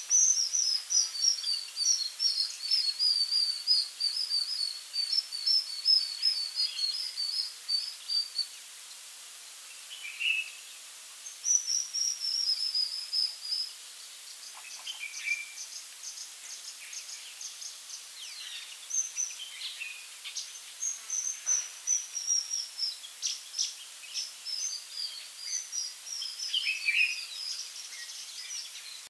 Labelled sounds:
Rufous Chatterer (Argya rubiginosa)
- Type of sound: call